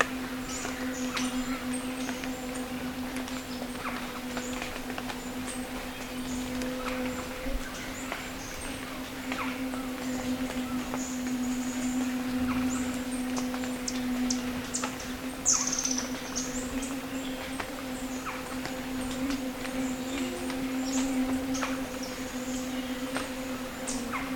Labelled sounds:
Cinnamon Flycatcher (Pyrrhomyias cinnamomeus)